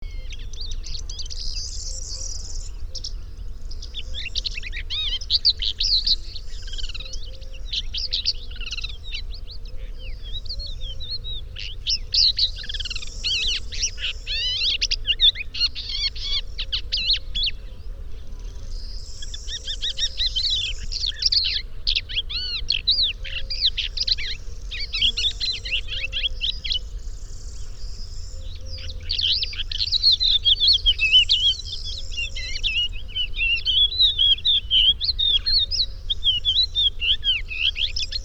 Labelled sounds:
Thekla's Lark (Galerida theklae)
- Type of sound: song
- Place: Spain Tierra de Trujillo (near Trujillo), Cáceres, Extremadura, Spain
- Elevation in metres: 320
- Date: 2012-03-31 12:00